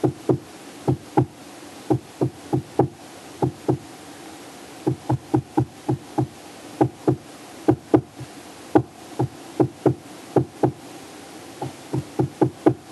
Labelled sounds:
Black Woodpecker (Dryocopus martius)
- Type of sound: drumming